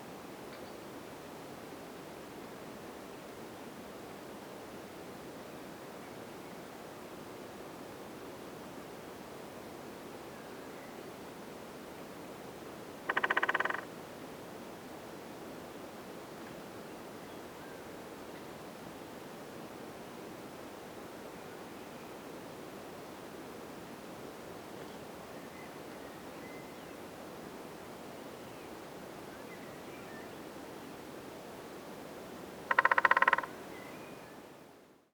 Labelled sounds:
Great Spotted Woodpecker (Dendrocopos major)
- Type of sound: drumming